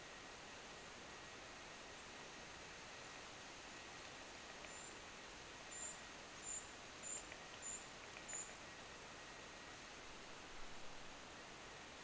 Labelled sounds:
Eurasian Treecreeper (Certhia familiaris)
- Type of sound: call
- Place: Dubrava, Brescki rajon, Brest Region, Belarus
- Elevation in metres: 160
- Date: 2021-10-09 17:17
- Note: Is it Common Blackbird?